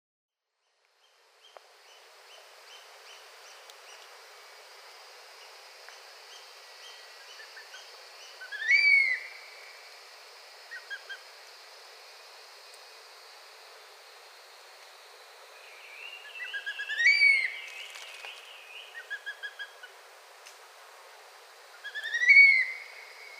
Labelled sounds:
Black Hawk-Eagle (Spizaetus tyrannus)
- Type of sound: song
- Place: Monteiro Lobato, São Paulo state, Brazil
- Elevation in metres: 800
- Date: 2014-05-04 14:30